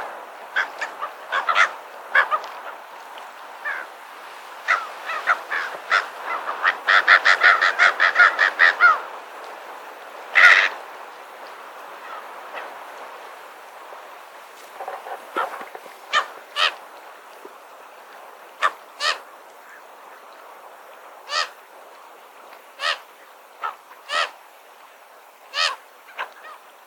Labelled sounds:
Slender-billed Gull (Chroicocephalus genei)
- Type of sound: call